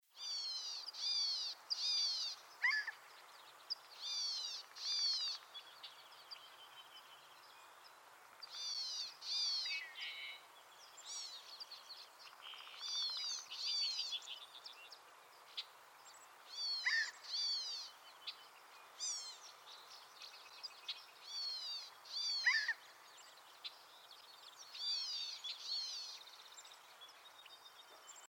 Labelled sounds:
California Gnatcatcher (Polioptila californica)
- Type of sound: call
- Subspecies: californica
- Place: Lake Hodges, San Diego, California, United States
- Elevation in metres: 120
- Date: 1997-03-22
- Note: Individual No 1 recorded today